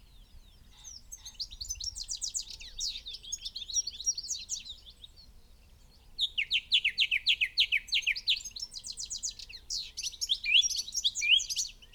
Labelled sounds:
Song Thrush (Turdus philomelos)
- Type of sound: song